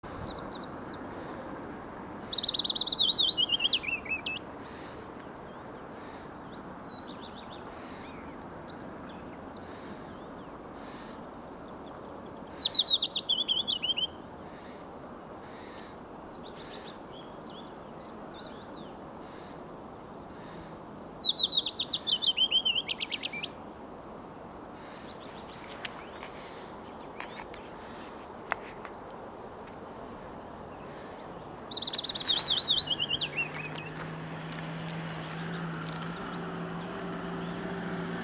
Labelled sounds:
Willow Warbler (Phylloscopus trochilus)
- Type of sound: song
- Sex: male
- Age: adult
- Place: Viktoriya, Gorod Cheboksary, Chuvashia Republic, Russian Federation
- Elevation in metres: 140
- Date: 2023-05-19 08:30